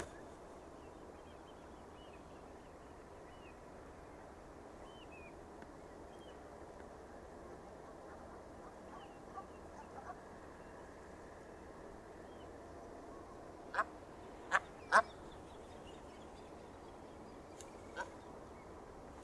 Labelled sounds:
Brant Goose (Branta bernicla)
- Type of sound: flight call
- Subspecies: hrota
- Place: Dungarvan, County Waterford, Ireland
- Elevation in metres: 0
- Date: 2021-01-15 09:30
- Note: small flock of Pale -bellied Brent flying close to the recorder, about 600 in the bay